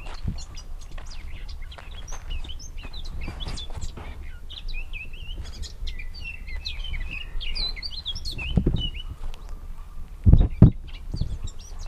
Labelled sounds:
Eurasian Blackcap (Sylvia atricapilla)